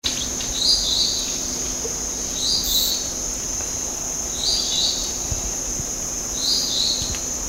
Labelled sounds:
Yellow-bellied Bulbul (Alophoixus phaeocephalus)
- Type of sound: flight call
- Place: Borneo Rainforest Lodge, Danum Valley, Sabah, Borneo, Malaysia
- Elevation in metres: 200
- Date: 2009-08-09